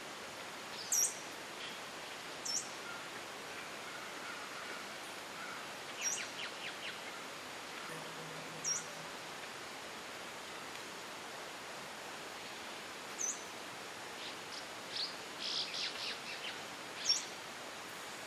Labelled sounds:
Planalto Hermit (Phaethornis pretrei)
- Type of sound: flight call, song
- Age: adult
- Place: Santa Rita do Novo Destino, Goiás, Chácara Jayrson, Brazil
- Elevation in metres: 500
- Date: 2023-04-01 6:25
- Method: in the hand